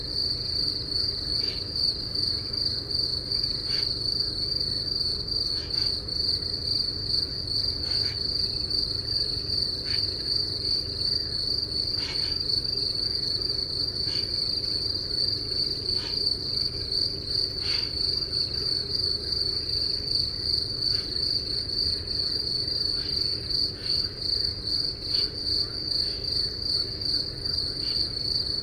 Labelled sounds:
Purple Heron (Ardea purpurea)
- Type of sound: nocturnal flight call
- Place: Saint-Junien, Haute-Vienne, Nouvelle-Aquitaine, France
- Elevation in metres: 220
- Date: 2022-05-18 23:16